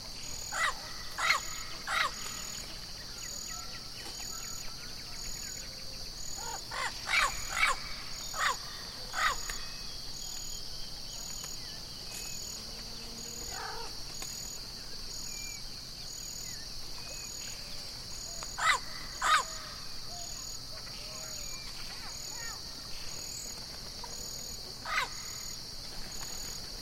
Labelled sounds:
Turquoise-fronted Amazon (Amazona aestiva)
- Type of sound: call
- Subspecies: xanthopteryx
- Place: Pantanal Wildlife Center, MT, Brazil
- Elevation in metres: 110
- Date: 2017-07-21 17:30
- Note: Ocelot trail